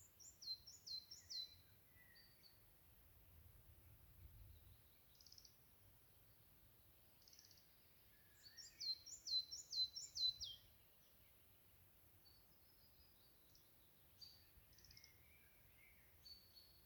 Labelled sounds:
Red-breasted Flycatcher (Ficedula parva)